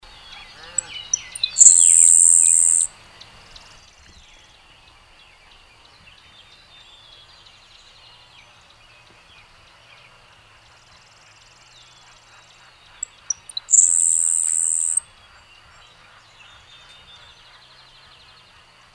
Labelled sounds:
Grasshopper Sparrow (Ammodramus savannarum)
- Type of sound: song
- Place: Ninemile Cross Rd, Roane co, Tennessee, United States
- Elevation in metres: 280
- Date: 2013-05-26 08:00